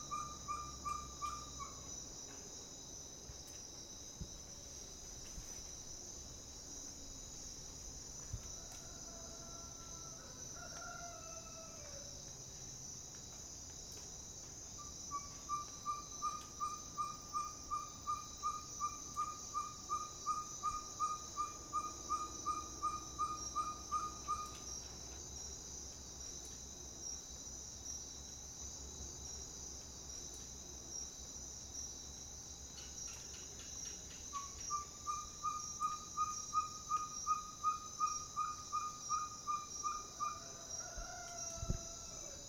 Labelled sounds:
Ferruginous Pygmy Owl (Glaucidium brasilianum)
- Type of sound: song